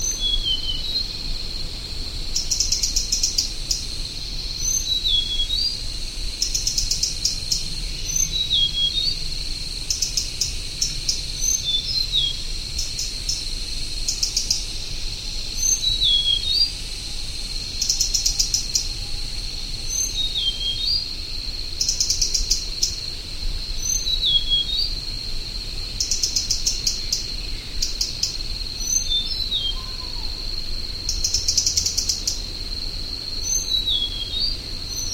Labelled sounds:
Hainan Blue Flycatcher (Cyornis hainanus)
- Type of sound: alarm call, song
- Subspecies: hainanus
- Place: Guandong province, Long Hua Yang Tai Shan, China
- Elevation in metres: 200
- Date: 2010-06-16
- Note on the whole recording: female alarming and male singing on background